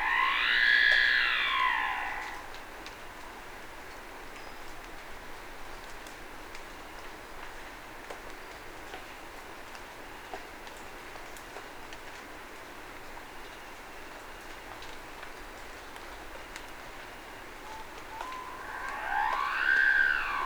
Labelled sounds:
Wattled Guan (Aburria aburri)
- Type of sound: song